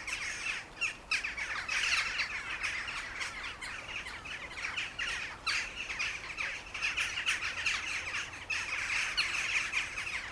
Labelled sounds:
Western Jackdaw (Coloeus monedula)
- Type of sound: call